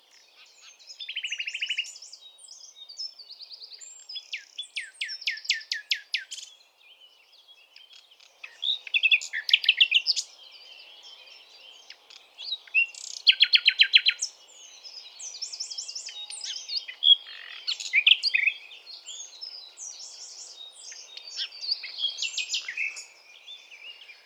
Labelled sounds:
Common Nightingale (Luscinia megarhynchos)
- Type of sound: song
- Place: Mainz-Bingen (near Ingelheim am Rhein), Darmstadt, Rhineland-Palatinate, Germany
- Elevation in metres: 80
- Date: 2021-04-25 10:00